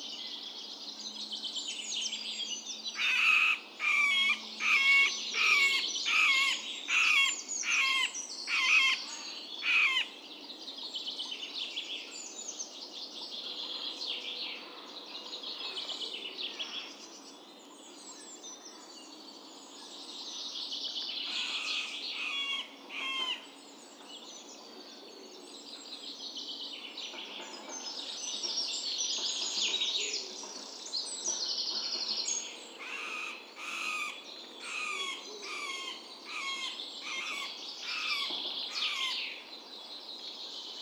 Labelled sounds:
Middle Spotted Woodpecker (Dendrocoptes medius)
- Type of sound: song
- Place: Arrondissement de Dinan (near Pluduno), Côtes-d'Armor, Brittany, France
- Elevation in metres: 50
- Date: 2024-04-11 08:30